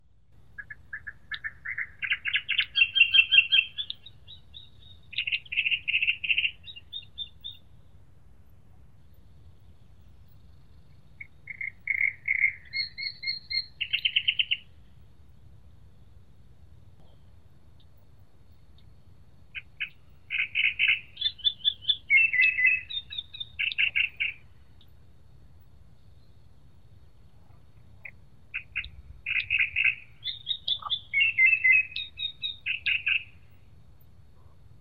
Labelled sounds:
Great Reed Warbler (Acrocephalus arundinaceus)
- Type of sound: song
- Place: Esbeek, Hilvarenbeek, North Brabant, Netherlands
- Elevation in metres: 20
- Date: 2023-05-21 09:58